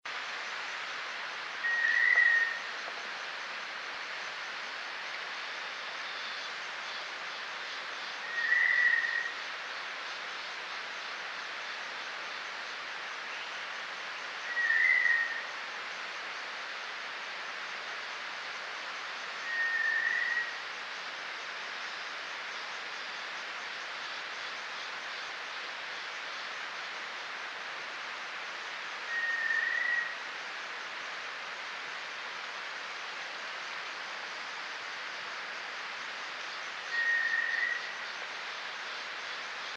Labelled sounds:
Little Tinamou (Crypturellus soui)
- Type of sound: call
- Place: Caseara, Tocantins, Brazil
- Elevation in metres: 170
- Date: 2000-01-28 10:00
- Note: DCB 309-4